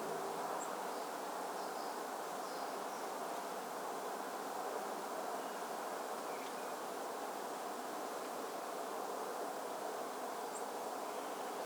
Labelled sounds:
Goldcrest (Regulus regulus)
- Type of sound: call